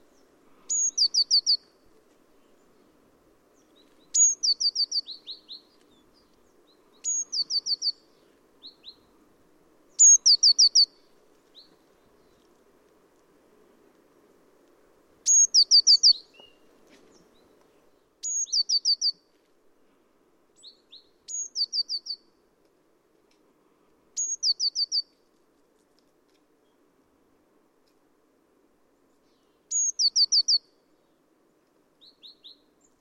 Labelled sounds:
Eurasian Blue Tit (Cyanistes caeruleus)
- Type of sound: song
- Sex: male
- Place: Salangen, Troms, Norway
- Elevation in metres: 30
- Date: 2007-04-09 08:00